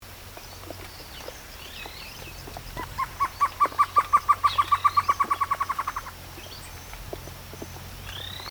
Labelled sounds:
Great Antshrike (Taraba major)
- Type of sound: song
- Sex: female
- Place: Colibri Trail, Rio Ayampe Reserve, Manabí Province, Ecuador
- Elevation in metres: 30
- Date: 2017-12-12 07:00
- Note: In scrubby understory of dry forest about 15ft away. Female bird song